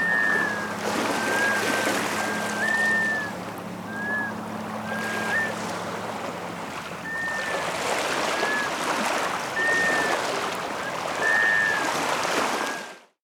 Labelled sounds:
Black Scoter (Melanitta americana)
- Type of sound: call